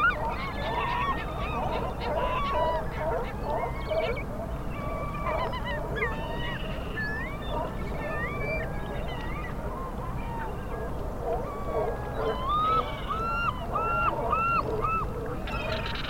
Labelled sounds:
Glaucous-winged Gull (Larus glaucescens)
- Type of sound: call